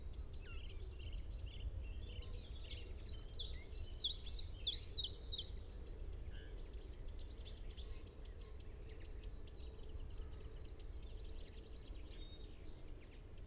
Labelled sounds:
Common Chiffchaff (Phylloscopus collybita)
- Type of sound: song
- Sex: female, male
- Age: adult
- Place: Ryedale District (near East Lutton), North Yorkshire, England, United Kingdom
- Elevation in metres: 100
- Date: 2022-04-21 07:27
- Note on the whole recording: Chiffchaff song ... call ... not edited ... background noise ... pair at nest